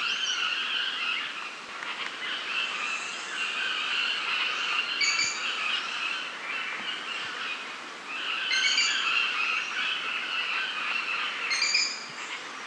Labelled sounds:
Golden-tailed Parrotlet (Touit surdus)
- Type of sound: flight call